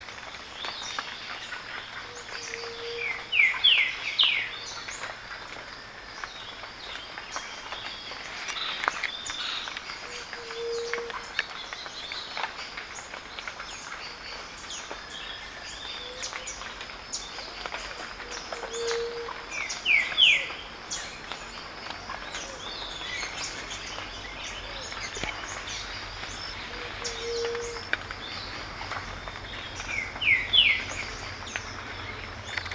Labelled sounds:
Streaked Saltator (Saltator striatipectus)
- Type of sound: song
- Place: Bolívar, Barinas, Venezuela
- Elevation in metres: 800
- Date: 2011-03-01 11:30